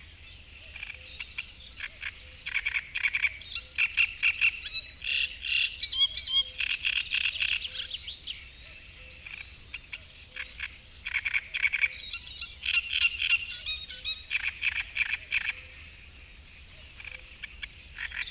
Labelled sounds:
Marsh Frog (Pelophylax ridibundus)
- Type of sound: advertisement call